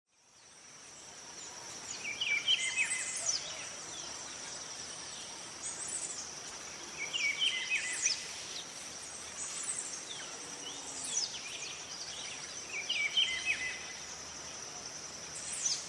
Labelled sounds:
Rufous-browed Peppershrike (Cyclarhis gujanensis)
- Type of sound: song
- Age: adult
- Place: Balsas, Balsas, El Oro, Ecuador
- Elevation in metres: 950
- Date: 2020-02-15 08:30